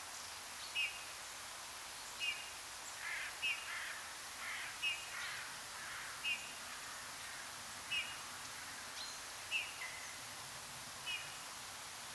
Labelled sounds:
Eurasian Bullfinch (Pyrrhula pyrrhula)
- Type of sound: call